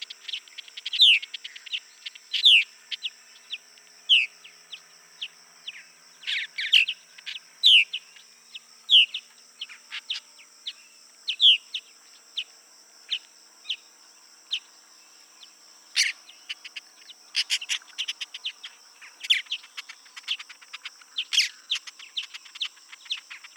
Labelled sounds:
Purple Martin (Progne subis)
- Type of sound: call